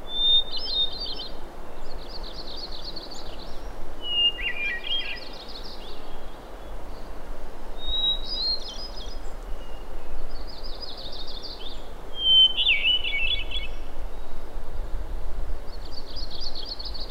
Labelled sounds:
Hermit Thrush (Catharus guttatus)
- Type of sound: song